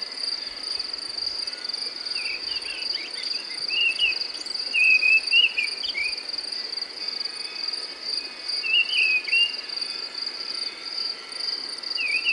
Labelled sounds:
Mistle Thrush (Turdus viscivorus)
- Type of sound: song